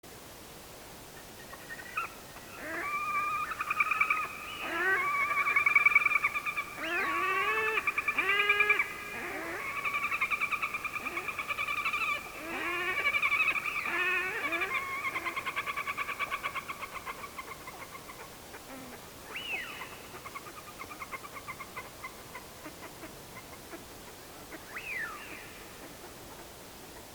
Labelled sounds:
Red-necked Grebe (Podiceps grisegena)
- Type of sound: duet
- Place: Momskiy Natsional'nyy Ulus, Sakha Republic, Russian Federation
- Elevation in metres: 500
- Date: 2021-06-12 23:00